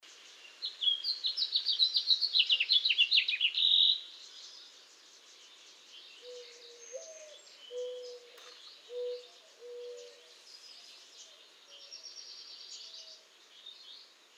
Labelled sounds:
House Finch (Haemorhous mexicanus)
- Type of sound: song
- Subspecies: frontalis
- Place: San Bernardino National Wildlife Refuge, Cochise County, Arizona, United States
- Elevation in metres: 1100
- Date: 2015-05-25 09:13